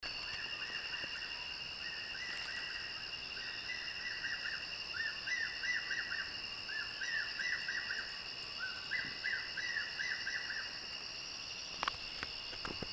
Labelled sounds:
Ornate Hawk-Eagle (Spizaetus ornatus)
- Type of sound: song
- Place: PN. La Muralla, Olancho, Honduras
- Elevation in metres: 1300
- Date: 2015-08-08 16:30